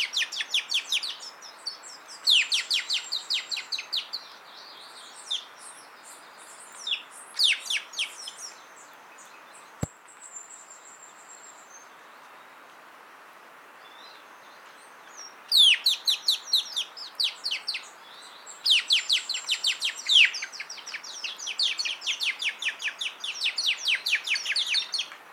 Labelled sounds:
White-capped Tanager (Sericossypha albocristata)
- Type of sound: call